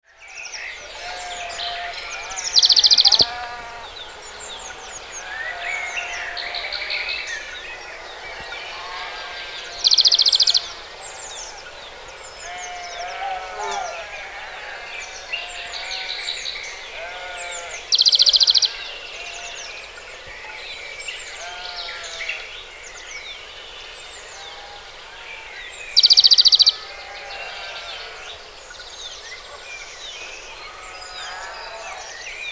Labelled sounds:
Eastern Bonelli's Warbler (Phylloscopus orientalis)
- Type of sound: song
- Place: Lesbos, Greece
- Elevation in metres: 210
- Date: 2012-05-07 08:25
- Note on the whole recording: between Skoutaros and Skalochori